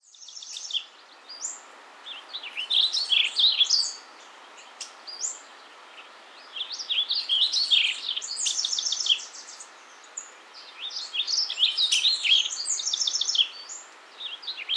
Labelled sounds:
Warbling Vireo (Vireo gilvus)
- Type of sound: song
- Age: adult
- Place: Atascadero, Cerro Alto Campground, San Luis Obispo County, California, United States
- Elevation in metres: 300
- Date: 2020-04-25 8:01
- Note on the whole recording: Riparian habit, bird up in tree over creek. Likely male due to time of year? (Sennheiser ME62 omni mic, 24 inch Roché parabola, Marantz PMD 661)